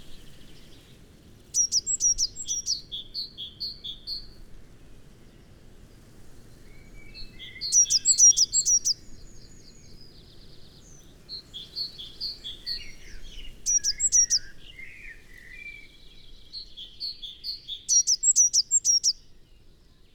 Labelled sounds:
Eurasian Blue Tit (Cyanistes caeruleus)
- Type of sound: song